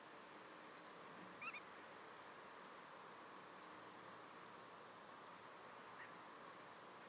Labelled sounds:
Black-tailed Godwit (Limosa limosa)
- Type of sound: nocturnal flight call
- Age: adult
- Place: Ireland (near Cork), Cork City, County Cork, Ireland
- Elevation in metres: 10
- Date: 2020-04-22 01:30